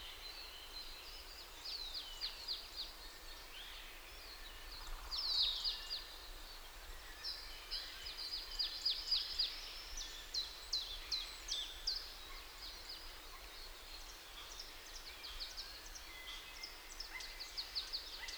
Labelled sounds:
Marsh Tit (Poecile palustris)